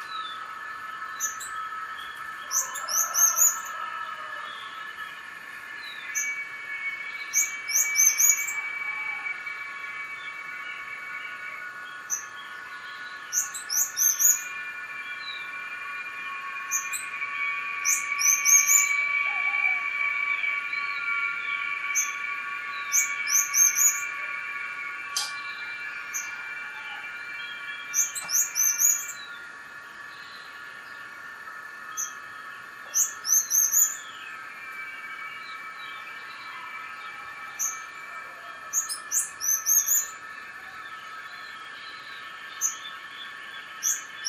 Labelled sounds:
Crowned Slaty Flycatcher (Griseotyrannus aurantioatrocristatus)
- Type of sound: song